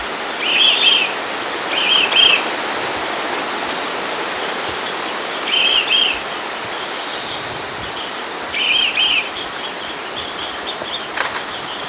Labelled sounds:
Bar-bellied Cuckooshrike (Coracina striata)
- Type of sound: call